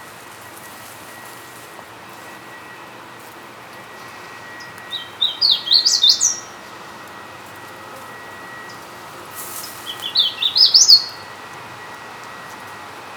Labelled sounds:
Hooded Warbler (Setophaga citrina)
- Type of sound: song